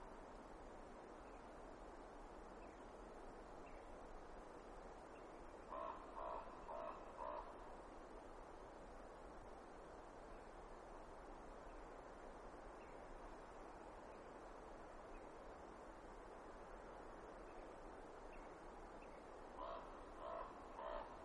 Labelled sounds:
Northern Raven (Corvus corax)
- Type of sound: call